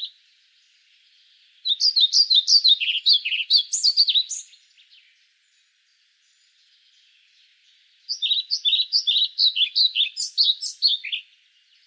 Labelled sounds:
European Pied Flycatcher (Ficedula hypoleuca)
- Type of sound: song